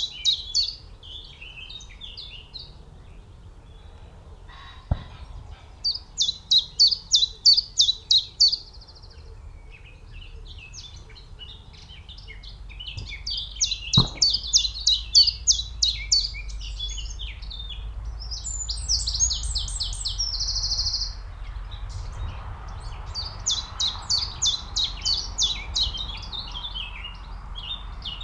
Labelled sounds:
Common Chiffchaff (Phylloscopus collybita)
- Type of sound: song